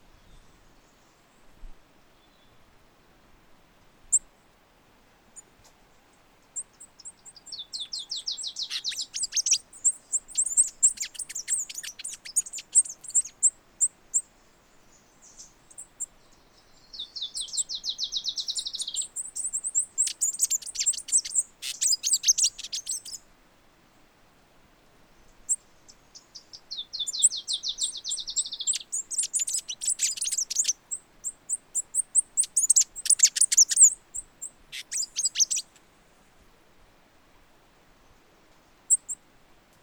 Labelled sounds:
Black-headed Hemispingus (Pseudospingus verticalis)
- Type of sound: song